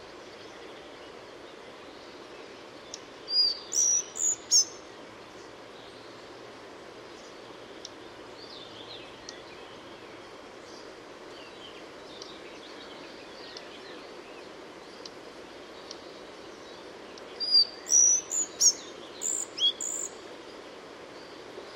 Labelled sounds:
Collared Flycatcher (Ficedula albicollis)
- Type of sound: song